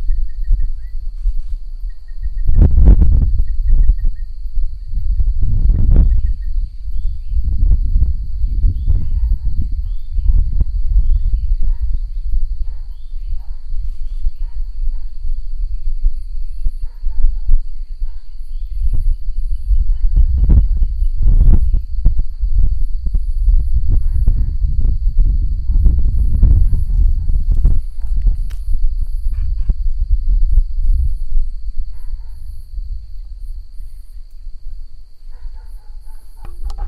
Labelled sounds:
Acorn Woodpecker (Melanerpes formicivorus)